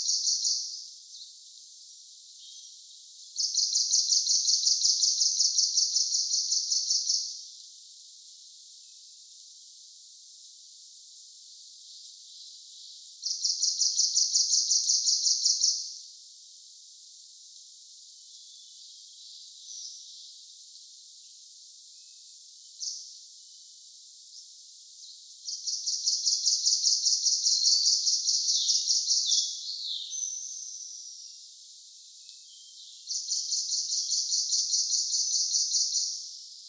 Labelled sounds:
Chapin's Apalis (Apalis chapini)
- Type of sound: song